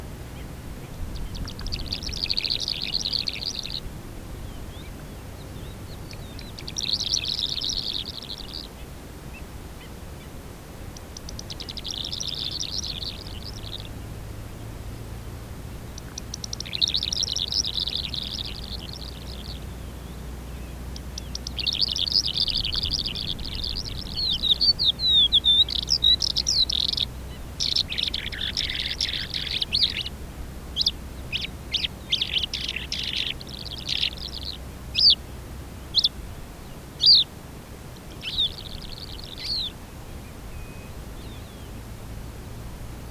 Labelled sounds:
Mediterranean Short-toed Lark (Alaudala rufescens)
- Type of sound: song
- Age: adult
- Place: Castro Marim, Faro, Portugal
- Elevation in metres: 0
- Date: 2020-06-25 08:00